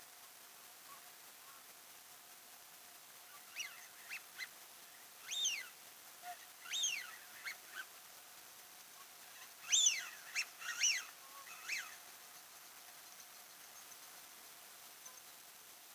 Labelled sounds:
Eurasian Wigeon (Mareca penelope)
- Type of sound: call
- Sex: male
- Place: Tacumshin Lake (East End), County Wexford, Ireland
- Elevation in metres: 0
- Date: 2024-01-13 22:00